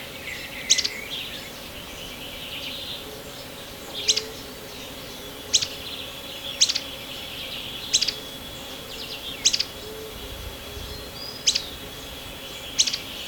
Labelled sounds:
White-throated Tyrannulet (Mecocerculus leucophrys)
- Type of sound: dawn song